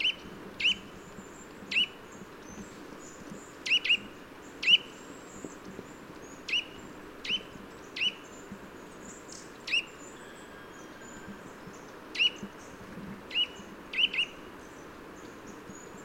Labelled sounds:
Eurasian Nuthatch (Sitta europaea)
- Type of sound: song